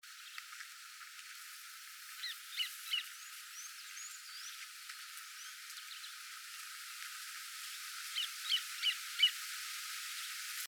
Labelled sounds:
Orange-breasted Thornbird (Phacellodomus ferrugineigula)
- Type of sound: song
- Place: São Luiz do Paraitinga, São Paulo, Brazil
- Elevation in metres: 1000
- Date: 2011-11-13 11:30